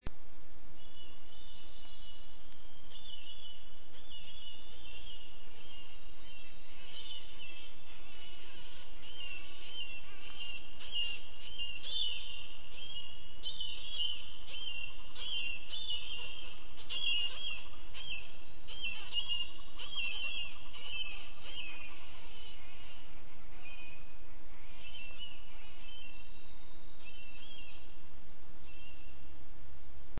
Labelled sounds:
Marbled Murrelet (Brachyramphus marmoratus)
- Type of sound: call
- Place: Valley of the Giants - South Flat, Lincoln County, Oregon, United States
- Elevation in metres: 550
- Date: 2021-07-02 05:55
- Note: MAMU keers, groans, and wing beats. Recorded with an SM4